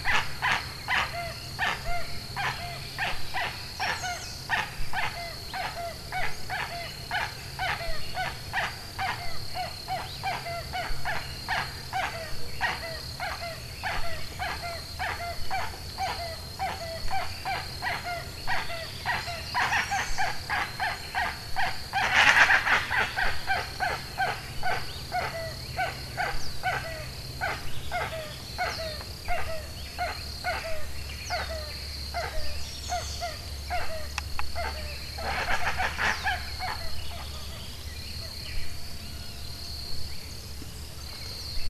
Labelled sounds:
Dusky-legged Guan (Penelope obscura)
- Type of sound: song